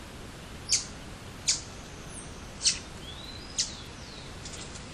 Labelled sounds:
Buff-browed Foliage-gleaner (Syndactyla rufosuperciliata)
- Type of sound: call
- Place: Estrada do Balneário, PARNA Lagoa do Peixe, Mostardas, Rio Grande do Sul, Brazil
- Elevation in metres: 0
- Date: 2013-10-24 09:00